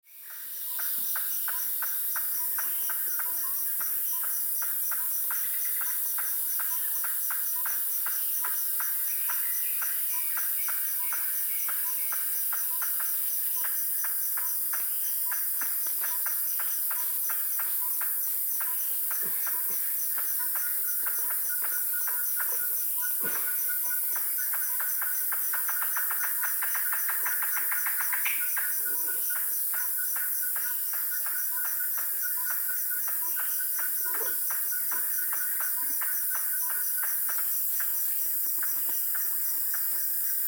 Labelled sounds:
Western Nicator (Nicator chloris)
- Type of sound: alarm call
- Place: Atewa Range, Ghana
- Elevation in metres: 800
- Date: 2017-11-12 10:12